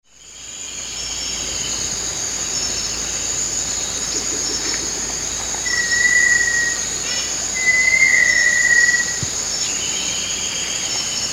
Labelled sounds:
Little Tinamou (Crypturellus soui)
- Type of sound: song
- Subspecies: harterti
- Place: Esmeraldas: 23 road km NNW Alto Tambo, 2 km N main road, Ecuador
- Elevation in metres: 250
- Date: 2002-02-15 6:14